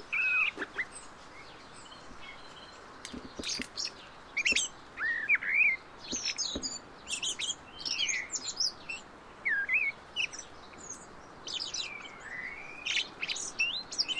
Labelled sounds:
Common Blackbird (Turdus merula)
- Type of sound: subsong